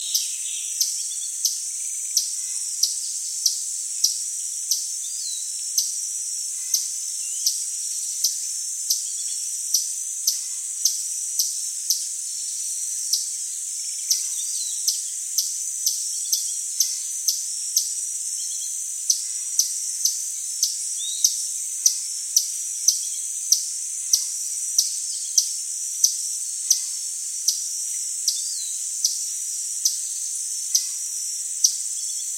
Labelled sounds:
Common Tody-Flycatcher (Todirostrum cinereum)
- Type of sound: call
- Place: Roura, Montagne des Chevaux, French Guiana
- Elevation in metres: 110
- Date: 2018-02-13 08:30